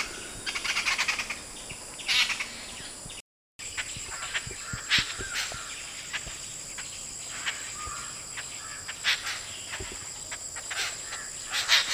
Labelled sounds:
Jungle Babbler (Argya striata)
- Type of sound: call